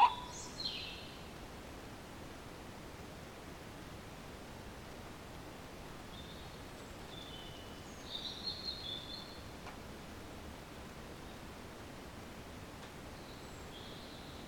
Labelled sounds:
Tawny Owl (Strix aluco)
- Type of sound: song